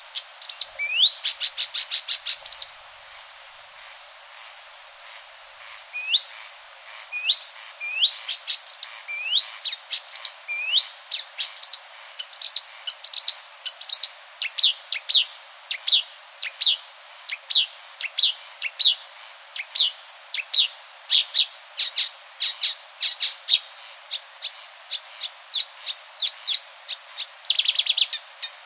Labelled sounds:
Marsh Warbler (Acrocephalus palustris)